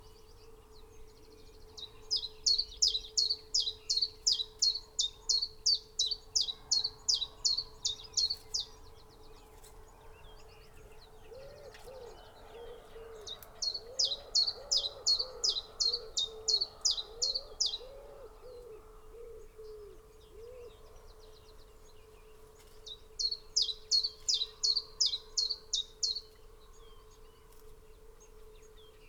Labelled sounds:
Common Chiffchaff (Phylloscopus collybita)
- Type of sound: song
- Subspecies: collybita
- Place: Ryedale District, (near West Lutton), North Yorkshire, England, United Kingdom
- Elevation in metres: 100
- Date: 2019-04-14 06:10